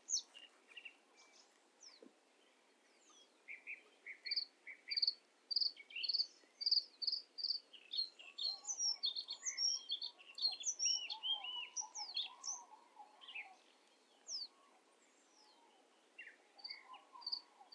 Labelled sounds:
Bluethroat (Luscinia svecica)
- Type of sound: song